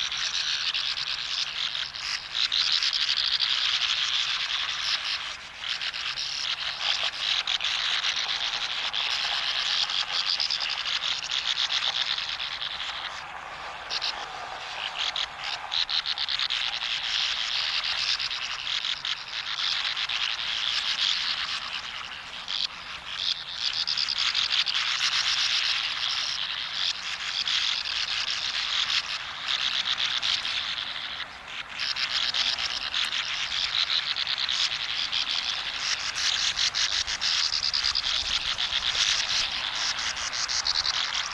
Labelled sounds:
Sand Martin (Riparia riparia)